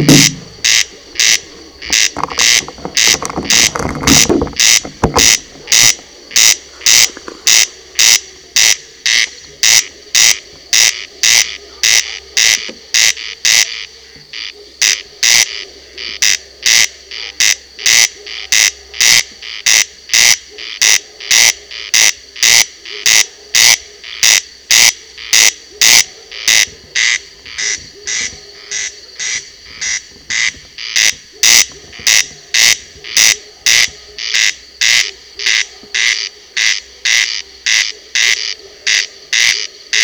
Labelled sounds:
Corn Crake (Crex crex)
- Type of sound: song